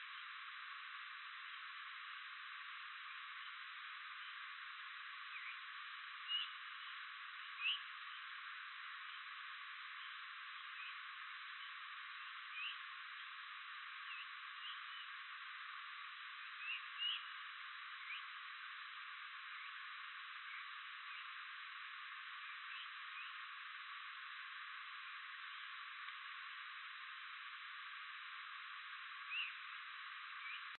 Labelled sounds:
Veery (Catharus fuscescens)
- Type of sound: flight call